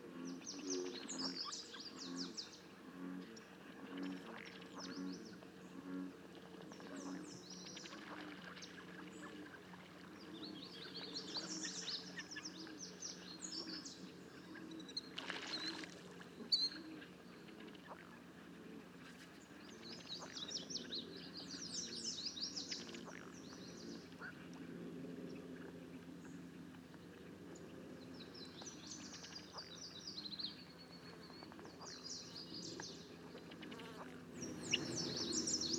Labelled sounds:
Ruddy Duck (Oxyura jamaicensis)
- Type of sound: bubble display